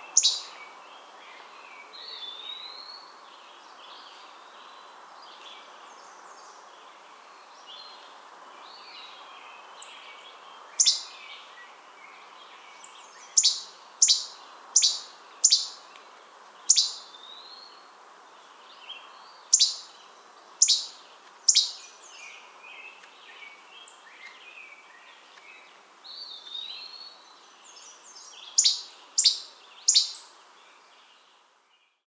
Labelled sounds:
Least Flycatcher (Empidonax minimus)
- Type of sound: call